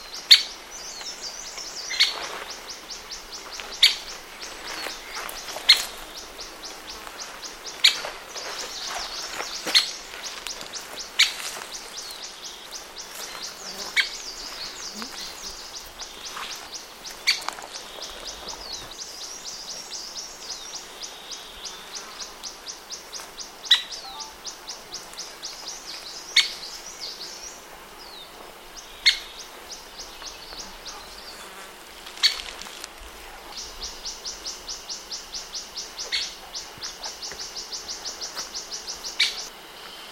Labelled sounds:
Great Spotted Woodpecker (Dendrocopos major)
- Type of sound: call
- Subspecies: beicki
- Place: Foping Nature Reserve, Qinling Mountains, Shaanxi, China
- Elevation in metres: 1600
- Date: 2015-05-27 11:30